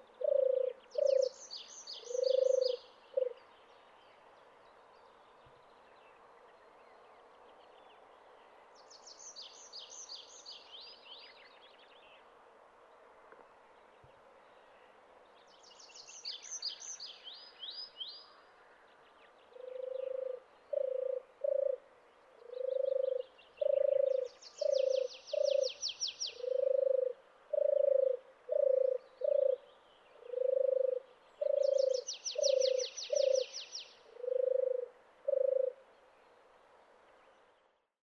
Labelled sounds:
European Turtle Dove (Streptopelia turtur)
- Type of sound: song